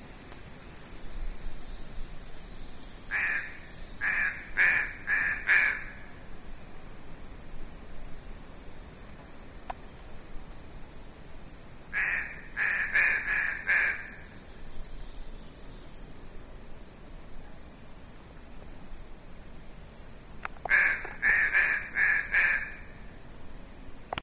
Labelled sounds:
Slender-billed Crow (Corvus enca)
- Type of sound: call